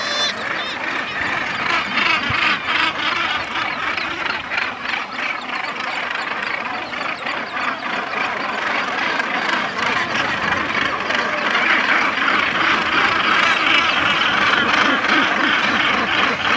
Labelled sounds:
Northern Gannet (Morus bassanus)
- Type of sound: call
- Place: Bempton Cliffs, Flamborough Head, Northumberland, United Kingdom
- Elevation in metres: 40
- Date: 2022-08-23 17:51